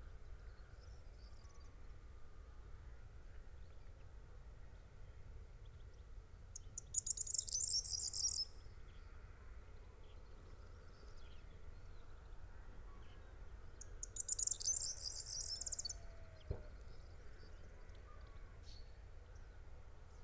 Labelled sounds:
Corn Bunting (Emberiza calandra)
- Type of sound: song